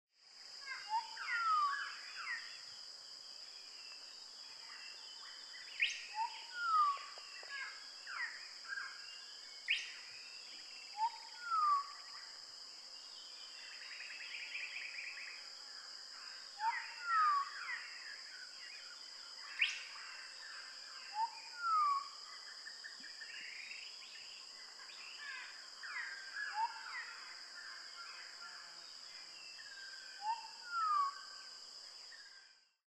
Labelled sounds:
Black-fronted Bushshrike (Chlorophoneus nigrifrons)